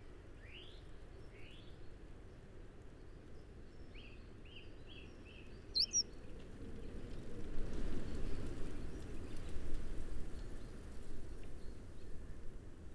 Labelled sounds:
Dunnock (Prunella modularis)
- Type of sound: song